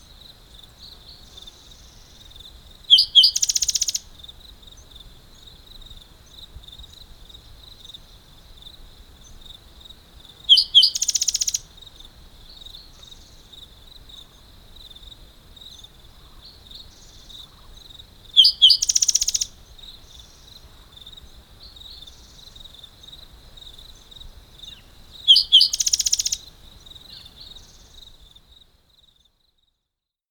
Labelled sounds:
Spotted Towhee (Pipilo maculatus)
- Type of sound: song